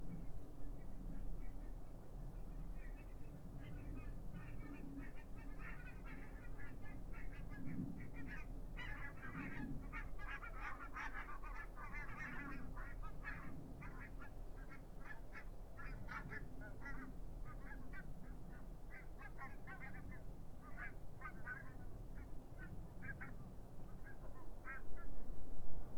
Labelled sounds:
Barnacle Goose (Branta leucopsis)
- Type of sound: nocturnal flight call
- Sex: female, male
- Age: adult
- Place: Kristinelund, Mörbylånga Municipality, Kalmar län, Sweden
- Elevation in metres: 20
- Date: 2022-05-13 22:13